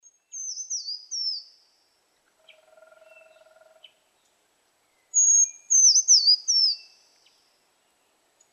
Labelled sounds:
Brown Creeper (Certhia americana)
- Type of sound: song
- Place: Area Natural Protegida La Montañona, Chalatenango, El Salvador
- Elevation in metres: 1476
- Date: 2010-02-03 06:50